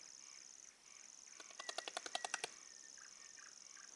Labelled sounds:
Short-eared Owl (Asio flammeus)
- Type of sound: flight call
- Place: Lawki Swamp, Biebrza NP, Gm. Trzcianne, moniecki, podlaskie, Poland
- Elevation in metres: 100
- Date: 2020-05-23 2:10
- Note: automatic record